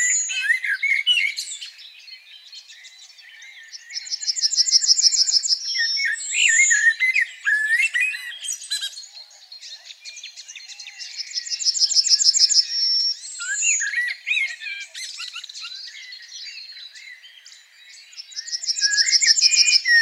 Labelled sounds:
Yellowhammer (Emberiza citrinella)
- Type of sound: song